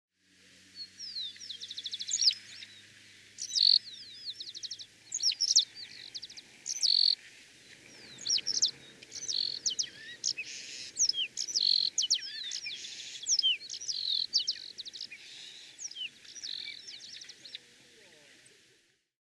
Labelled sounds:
Hellmayr's Pipit (Anthus hellmayri)
- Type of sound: song
- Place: El Infiernillo pass north of Tafi del Valle, Tucuman, Argentina
- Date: 2013-10-12 09:00